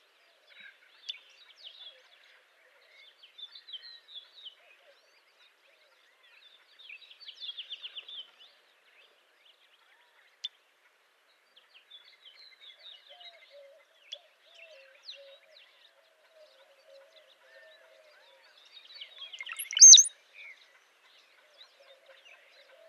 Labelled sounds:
Brown-headed Cowbird (Molothrus ater)